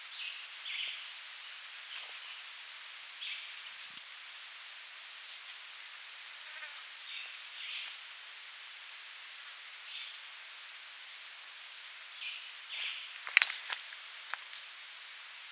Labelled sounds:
Greater Antillean Bullfinch (Melopyrrha violacea)
- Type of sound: song
- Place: Ecclesdown Road, Portland Parish, Jamaica
- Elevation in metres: 140
- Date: 2018-07-13 12:00